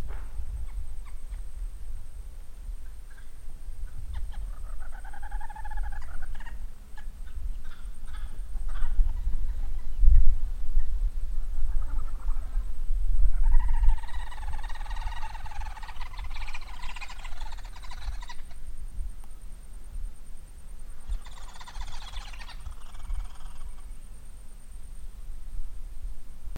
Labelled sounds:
Green Wood Hoopoe (Phoeniculus purpureus)
- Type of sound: call